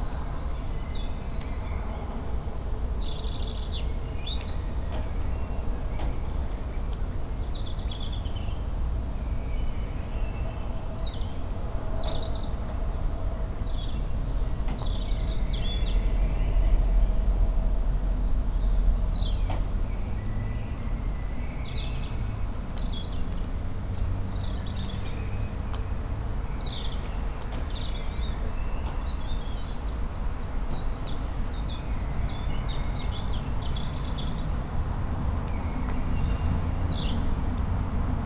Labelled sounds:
European Robin (Erithacus rubecula)
- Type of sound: song